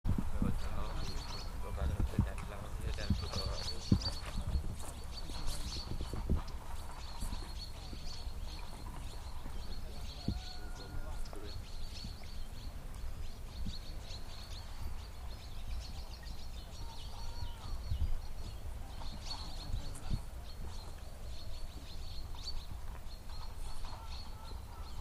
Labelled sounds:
Common Chaffinch (Fringilla coelebs)
- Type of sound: call
- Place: refugio de la serpiente, estepa, Sevilla, Andalucía, Spain
- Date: 2015-01-10